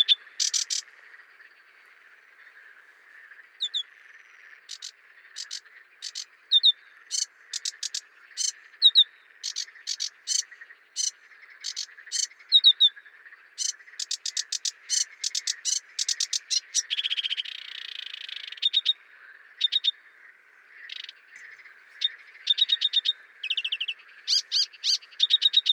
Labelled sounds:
Sedge Warbler (Acrocephalus schoenobaenus)
- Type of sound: song